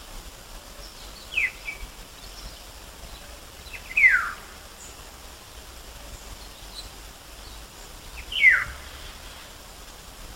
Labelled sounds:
Eurasian Golden Oriole (Oriolus oriolus)